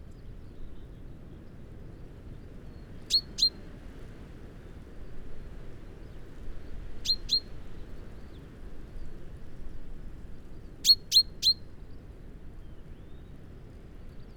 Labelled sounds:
Common Chaffinch (Fringilla coelebs)